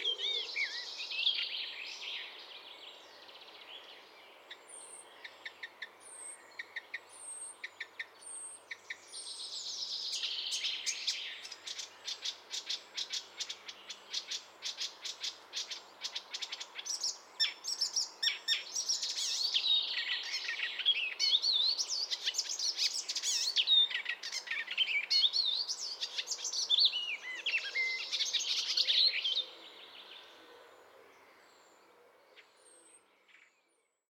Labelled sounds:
Icterine Warbler (Hippolais icterina)